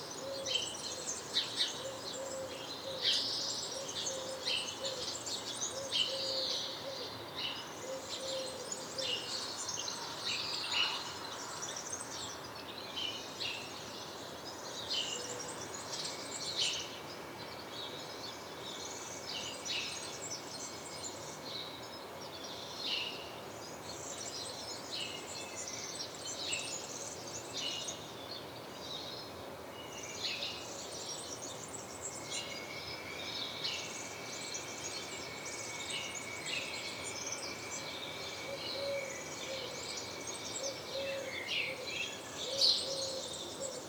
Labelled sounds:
European Serin (Serinus serinus)
- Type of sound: song